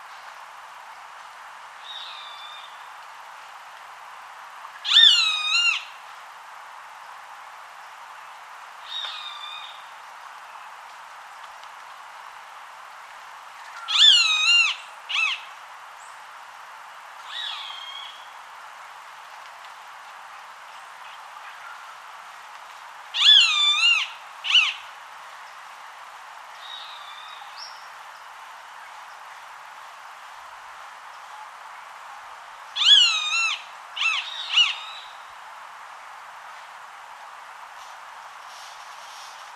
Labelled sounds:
Roadside Hawk (Rupornis magnirostris)
- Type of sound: call